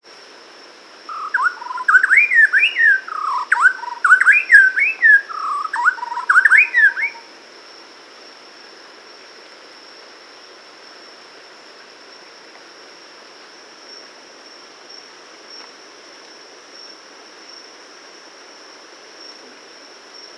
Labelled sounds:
White-crowned Shama (Copsychus stricklandii)
- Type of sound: song
- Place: Poring Hot Springs, Sabah, Borneo, Malaysia
- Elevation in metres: 460
- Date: 2014-01-10 17:44